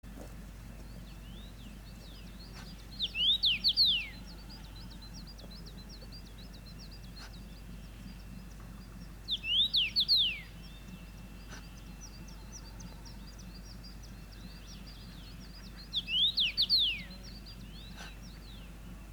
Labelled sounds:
Common Rosefinch (Carpodacus erythrinus)
- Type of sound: song
- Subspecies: grebnitskii
- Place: Khonuu, Momskiy Natsional'nyy Ulus, Respublika Sakha (Yakutiya), Russian Federation
- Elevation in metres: 200
- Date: 2021-06-07 07:00